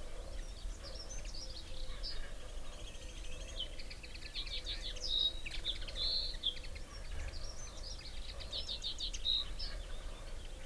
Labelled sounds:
Common Linnet (Linaria cannabina)
- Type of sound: song